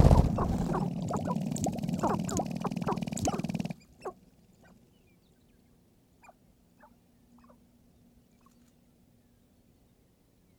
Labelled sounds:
Sharp-tailed Grouse (Tympanuchus phasianellus)
- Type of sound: song